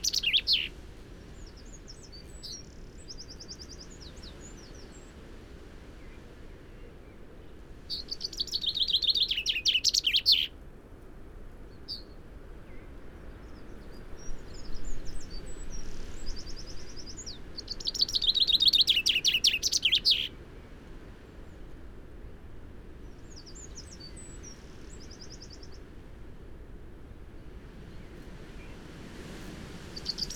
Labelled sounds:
Common Chaffinch (Fringilla coelebs)
- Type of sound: song